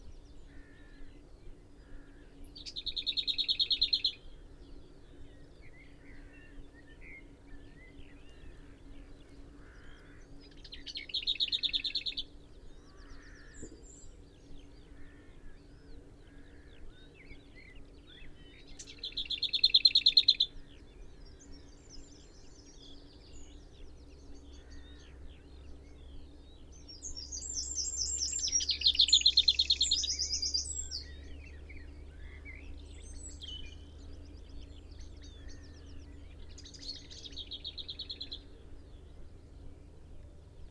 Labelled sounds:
Lesser Whitethroat (Curruca curruca)
- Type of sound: song
- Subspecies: curruca
- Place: Ryedale District (near Helperthorpe), North Yorkshire, England, United Kingdom
- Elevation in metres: 90
- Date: 2022-05-28 06:34